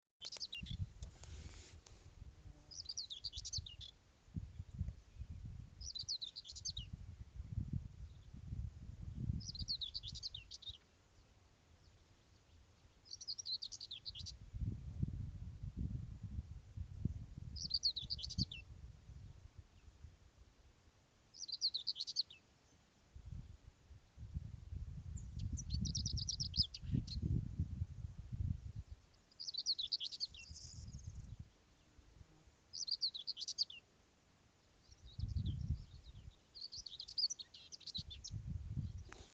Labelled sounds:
Common Whitethroat (Curruca communis)
- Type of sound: song
- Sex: male
- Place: Gualtieri Sicaminò, Provincia di Messina, Sicilia, Italy
- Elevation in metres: 750
- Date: 2020-06-02 11:30
- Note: Habitat: Erica arborea. Sunny day